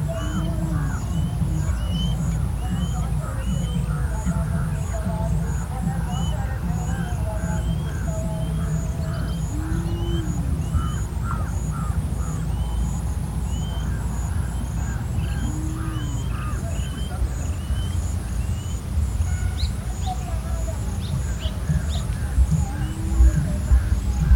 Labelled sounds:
Western Osprey (Pandion haliaetus)
- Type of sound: flight call